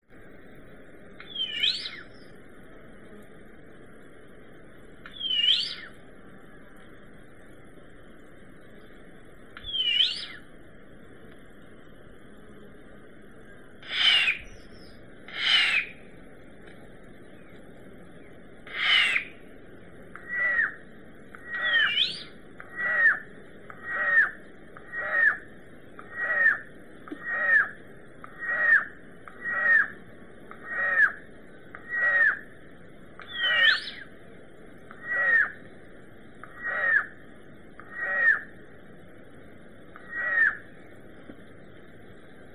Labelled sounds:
Turquoise Jay (Cyanolyca turcosa)
- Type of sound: call
- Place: Bellavista, Pichincha, Ecuador
- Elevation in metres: 2300
- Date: 2013-02-16 08:00
- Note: calls of 2 birds